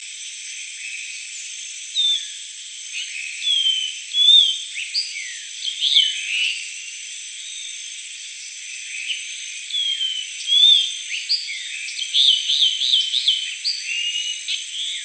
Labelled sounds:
Epaulet Oriole (Icterus cayanensis)
- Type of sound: song
- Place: Roura, Beauséjour, French Guiana
- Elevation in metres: 110
- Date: 2018-03-25 18:30